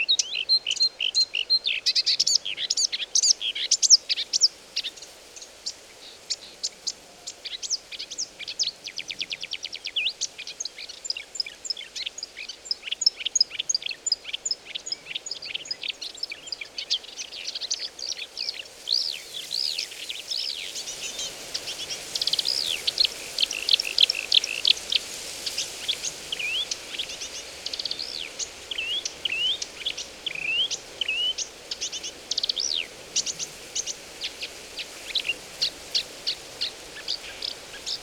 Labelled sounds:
Marsh Warbler (Acrocephalus palustris)
- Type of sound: song